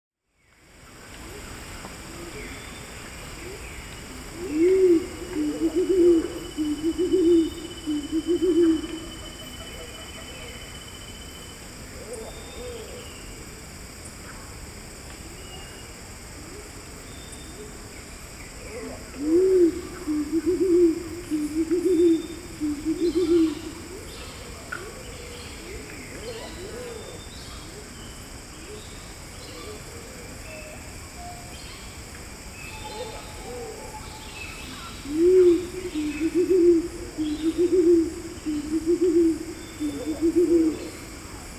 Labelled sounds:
Zoe's Imperial Pigeon (Ducula zoeae)
- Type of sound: song
- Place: near Malagufuk, Klasow Valley, Sorong, Papua Barat, Indonesia
- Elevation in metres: 100
- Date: 2019-08-19 15:30